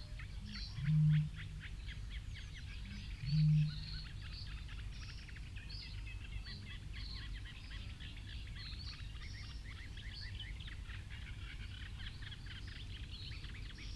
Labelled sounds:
Eurasian Bittern (Botaurus stellaris)
- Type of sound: song